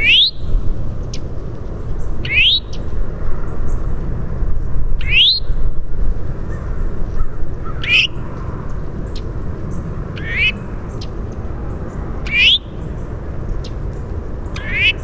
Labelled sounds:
Eastern Towhee (Pipilo erythrophthalmus)
- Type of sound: call